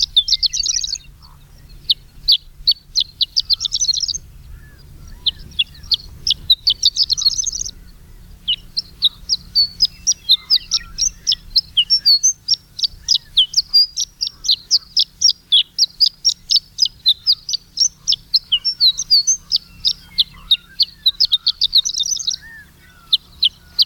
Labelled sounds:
Horned Lark (Eremophila alpestris)
- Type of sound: song